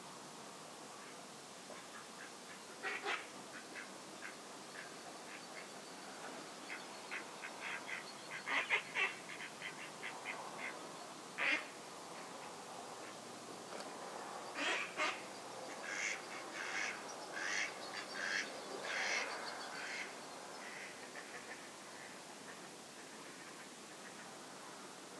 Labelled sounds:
Mallard (Anas platyrhynchos)
- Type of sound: flight call, nocturnal flight call
- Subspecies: platyrhynchos
- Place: Knott End-on-Sea, Fylde, Lancashire, England, United Kingdom
- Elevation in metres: 0
- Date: 2017-03-26 03:35